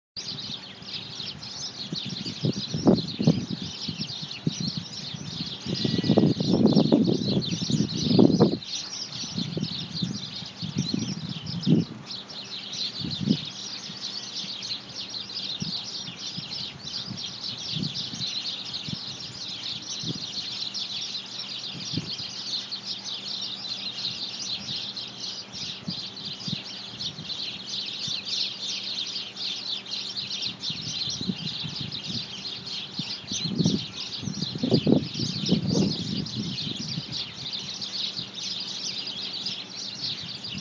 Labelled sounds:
House Sparrow (Passer domesticus)
- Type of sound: call
- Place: Quendale, Shetland Islands, Scotland, United Kingdom
- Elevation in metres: 10
- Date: 2019-02-18 10:43